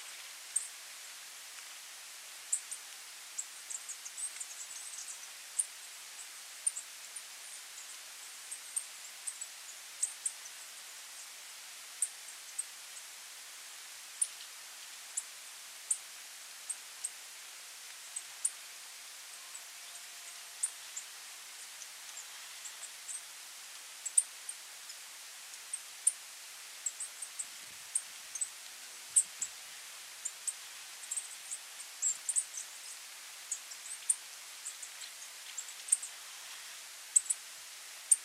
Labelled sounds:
White-browed Conebill (Conirostrum ferrugineiventre)